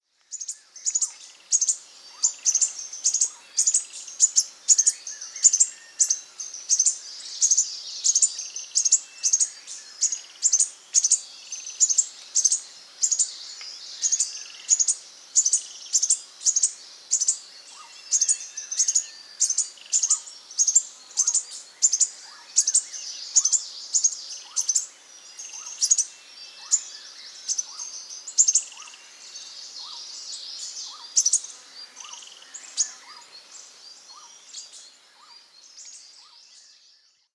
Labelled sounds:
Green-tailed Sunbird (Aethopyga nipalensis)
- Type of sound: call
- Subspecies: angkanensis
- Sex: female
- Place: Doi Inthanon National Park, Summit, Thailand
- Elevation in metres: 2500
- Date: 2021-03-26 07:28